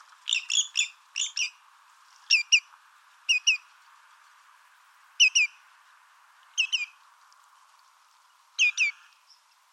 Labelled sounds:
Common Greenshank (Tringa nebularia)
- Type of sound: flight call
- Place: Arles, Bouches-du-Rhône, Provence-Alpes-Côte d'Azur, France
- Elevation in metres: 0
- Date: 2019-09-14 09:30